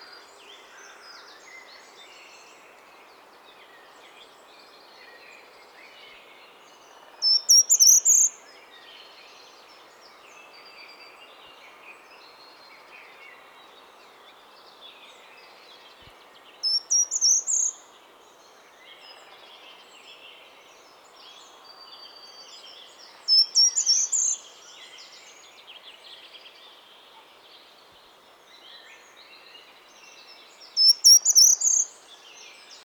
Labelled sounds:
Short-toed Treecreeper (Certhia brachydactyla)
- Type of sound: song